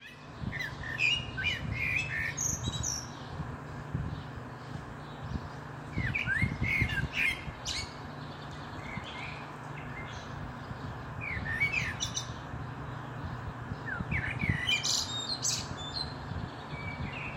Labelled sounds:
Common Blackbird (Turdus merula)
- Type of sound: song
- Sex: male
- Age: adult
- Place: Observatorielunden (near Stockholm), Stockholm Municipality, Stockholms län, Sweden
- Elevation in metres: 40
- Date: 2022-06-07 06:00